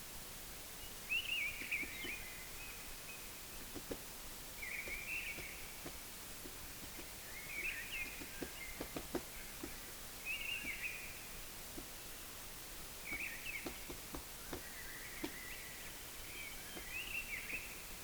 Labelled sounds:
Great Spotted Woodpecker (Dendrocopos major)
- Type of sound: drumming